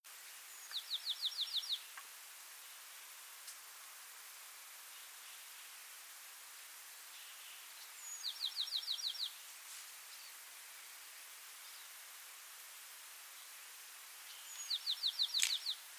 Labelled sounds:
Bewick's Wren (Thryomanes bewickii)
- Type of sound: song
- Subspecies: eremophilus
- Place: Stewart Campground, Coronado National Forest (near San Simon), Cochise County, Arizona, United States
- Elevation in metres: 1500
- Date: 2013-05-03 5:30